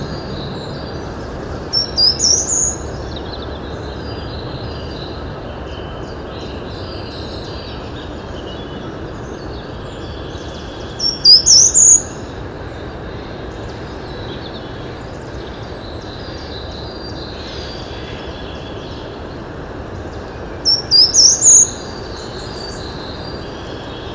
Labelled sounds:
Short-toed Treecreeper (Certhia brachydactyla)
- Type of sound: song
- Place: Baarn, Baarn, Utrecht, Netherlands
- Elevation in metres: 10
- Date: 2021-03-26 09:15